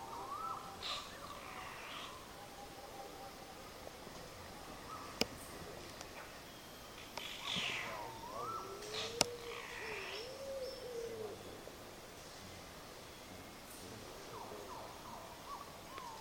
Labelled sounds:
Southern Variable Pitohui (Pitohui uropygialis)
- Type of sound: alarm call